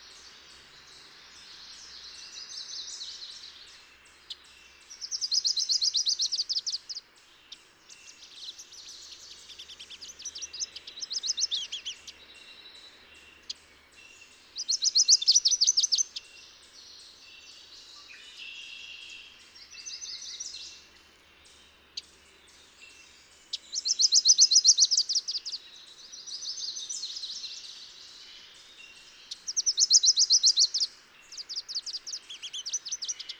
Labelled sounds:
Wilson's Warbler (Cardellina pusilla)
- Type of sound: call, song
- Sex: male
- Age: adult
- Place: Elsen's Hill, DuPage County, Illinois, United States
- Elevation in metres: 240
- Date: 2020-05-22 07:13
- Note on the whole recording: Vocalizations given while foraging, ranging from songs at full volume to quiet songs to chatter